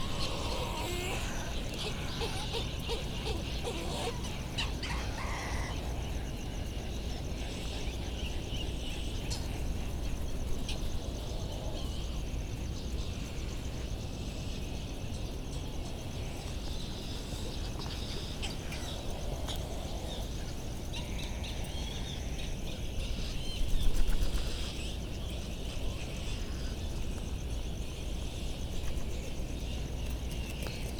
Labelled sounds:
Bonin Petrel (Pterodroma hypoleuca)
- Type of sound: call, flight call
- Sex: female, male
- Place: sand island, midway atoll, United States
- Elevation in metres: 20
- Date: 2012-03-14 22:05
- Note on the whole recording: Bonin petrel colony soundscape ... not filtered ... open lavalier mics ... furry table tennis bat used as a baffle ... recorded on the path to the All Hands Club ... generators kicking on and off in the background ... the cricket ticking the seconds away ... and the occasional small rodent hopping over my feet